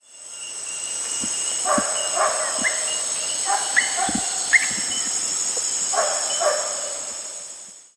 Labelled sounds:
Short-tailed Nighthawk (Lurocalis semitorquatus)
- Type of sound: flight call
- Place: Montsinéry-Tonnegrande, Port-Inini, French Guiana
- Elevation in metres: 10
- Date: 2019-10-23 18:00